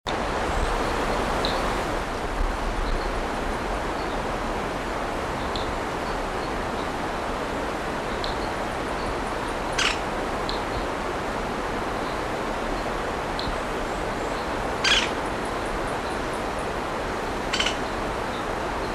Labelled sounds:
Crimson-mantled Woodpecker (Colaptes rivolii)
- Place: Área La Ceja/Toche, Colombia
- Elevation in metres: 2800
- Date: 1998-06-09